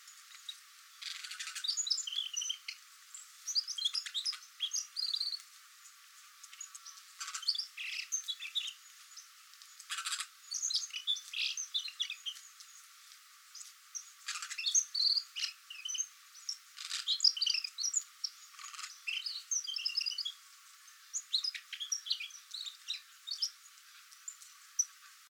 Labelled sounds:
Black-throated Sparrow (Amphispiza bilineata)
- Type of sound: call